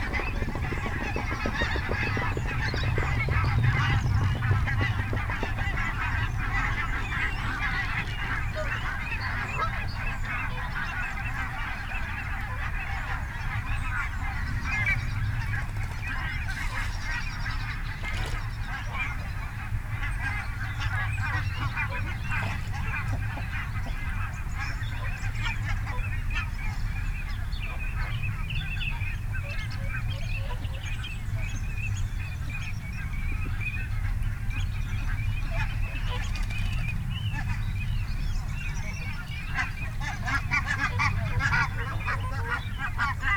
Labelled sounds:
Song Thrush (Turdus philomelos)
- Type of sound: song